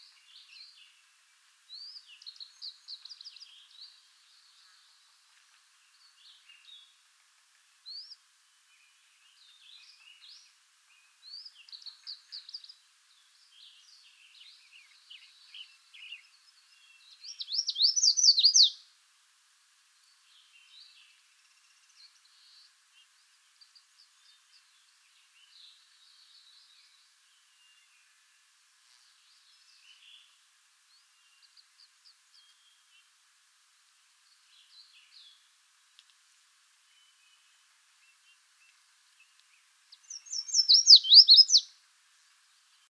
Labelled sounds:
Red-faced Warbler (Cardellina rubrifrons)
- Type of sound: song